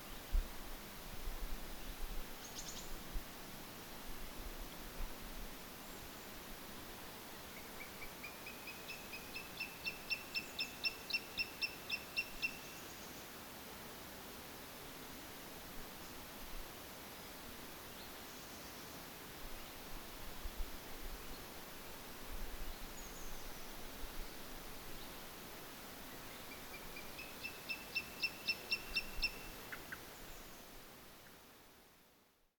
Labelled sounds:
Booted Eagle (Hieraaetus pennatus)